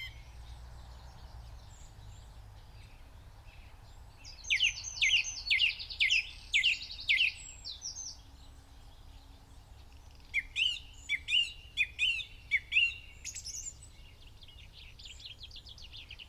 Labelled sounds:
Song Thrush (Turdus philomelos)
- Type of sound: song